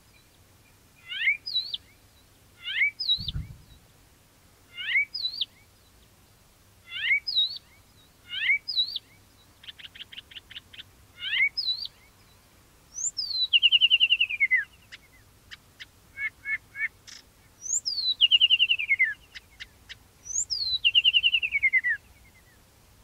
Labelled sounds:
Blyth's Reed Warbler (Acrocephalus dumetorum)